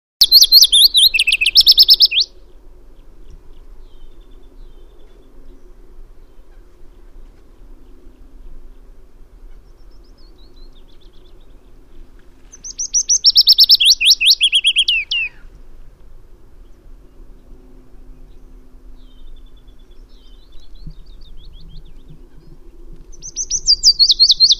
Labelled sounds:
Willow Warbler (Phylloscopus trochilus)
- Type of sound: song
- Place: Fokstymyra, Dovre, Oppland, Norway
- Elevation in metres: 950
- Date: 2005-06-05